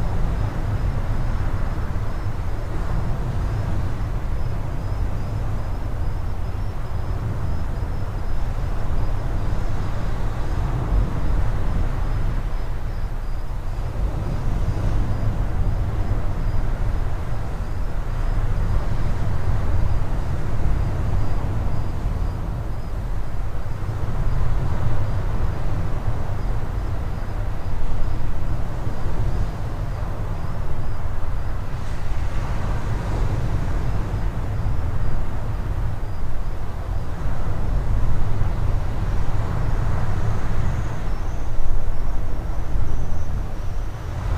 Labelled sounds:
White-rumped Swift (Apus caffer)